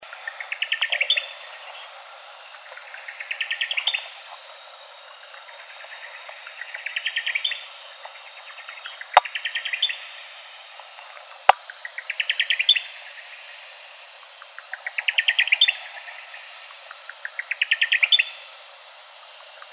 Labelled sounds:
Buff-collared Nightjar (Antrostomus ridgwayi)
- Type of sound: song
- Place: Guiengola ruins, NW of Tehuantepec, Oaxaca, Mexico
- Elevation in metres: 80
- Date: 2000-03-21 07:00
- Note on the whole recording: Song after playback from several birds in deciduous tropical thorn-forest